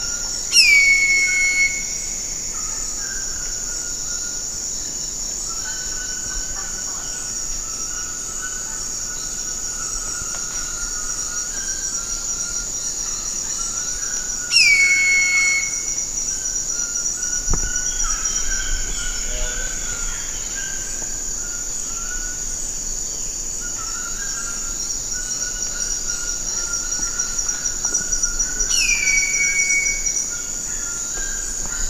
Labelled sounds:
Slate-colored Hawk (Buteogallus schistaceus)
- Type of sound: song
- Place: Manu Wildlife Centre, Madre de Dios, Peru
- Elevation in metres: 300
- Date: 2009-10-30 06:50